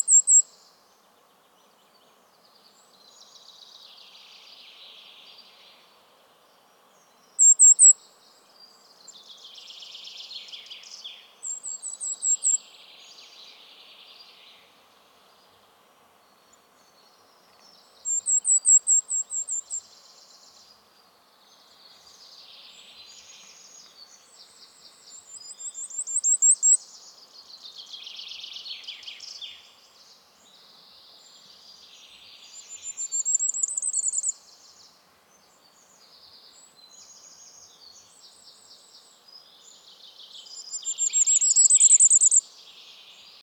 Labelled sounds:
Common Firecrest (Regulus ignicapilla)